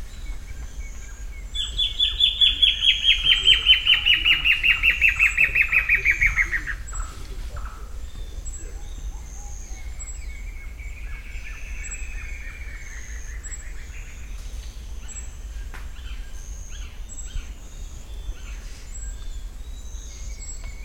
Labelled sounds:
Ash-breasted Antbird (Myrmoborus lugubris)
- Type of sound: song